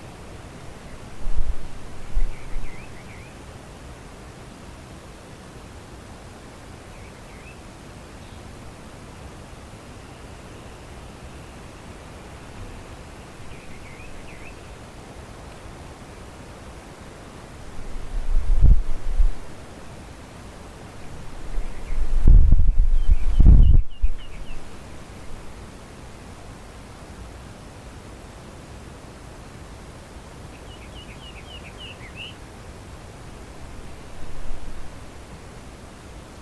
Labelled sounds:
Western Orphean Warbler (Curruca hortensis)
- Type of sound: song